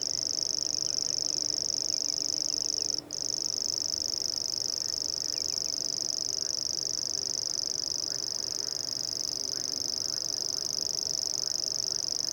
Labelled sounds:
Common Grasshopper Warbler (Locustella naevia)
- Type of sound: song